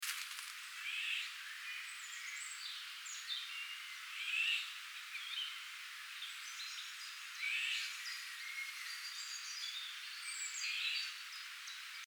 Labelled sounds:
Eurasian Golden Oriole (Oriolus oriolus)
- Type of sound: call
- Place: Moen - Orveytbos, Belgium
- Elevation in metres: 50
- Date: 2023-05-19 20:10